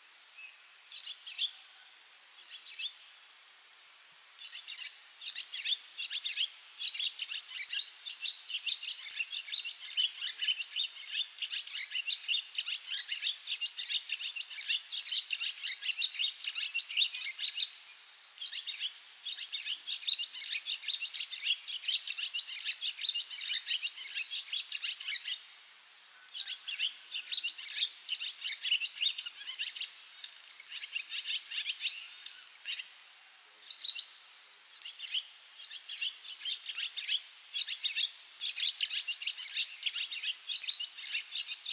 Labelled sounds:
Barn Swallow (Hirundo rustica)
- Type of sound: dawn song